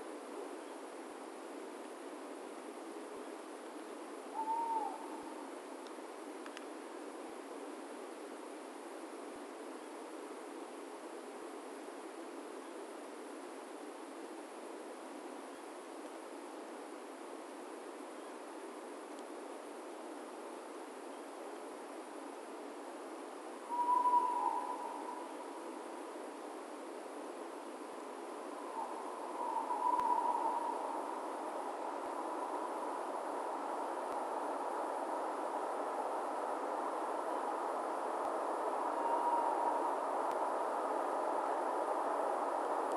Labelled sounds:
Tawny Owl (Strix aluco)